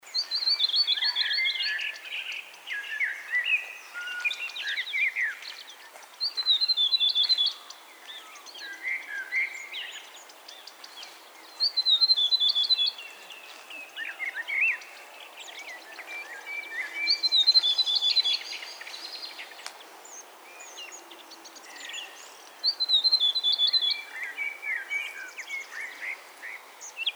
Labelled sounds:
Tomtit (Petroica macrocephala)
- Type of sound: song
- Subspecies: toitoi
- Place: Waipapa Ecological Area, Pureora Forest, North Island, New Zealand
- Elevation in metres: 600
- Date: 2014-11-14 08:30
- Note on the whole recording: Male singing natural song from about 4m up in broadleaved tree at edge of fairly native podocarp-dominated forest